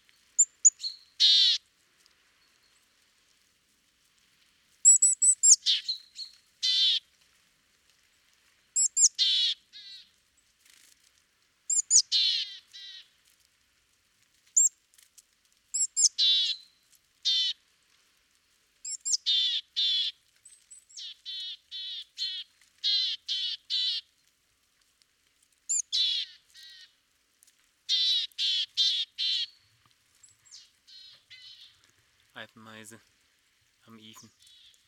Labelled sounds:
Willow Tit (Poecile montanus)
- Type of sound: call